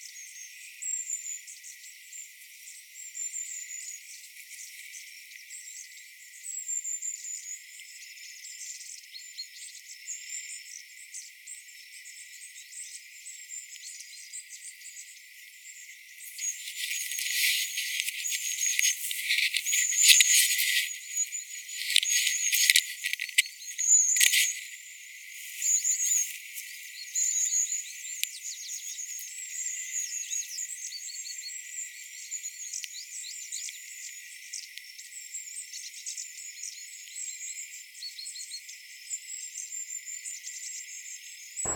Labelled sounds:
Long-tailed Tit (Aegithalos caudatus)